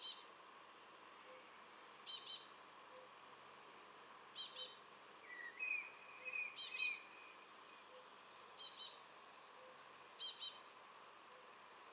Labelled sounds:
Eurasian Blue Tit (Cyanistes caeruleus)